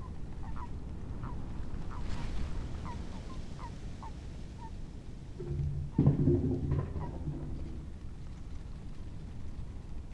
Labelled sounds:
Common Toad (Bufo bufo)
- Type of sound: advertisement call